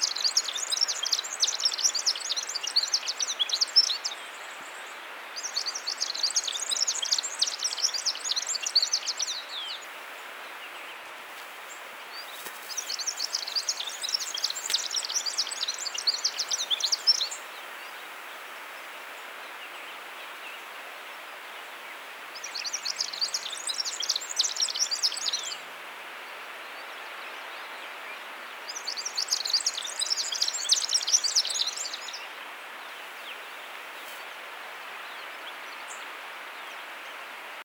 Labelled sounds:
Cape Canary (Serinus canicollis)
- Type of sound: song